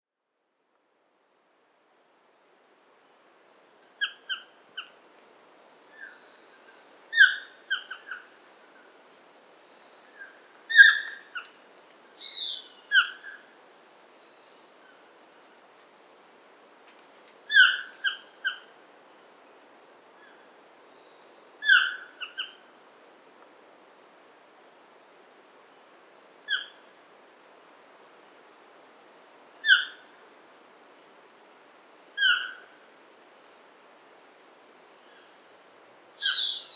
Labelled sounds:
Yellow-throated Toucan (Ramphastos ambiguus)
- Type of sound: call
- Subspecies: swainsonii
- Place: Sendero de El Valle, Colombia
- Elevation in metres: 20
- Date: 2022-07-21 11:20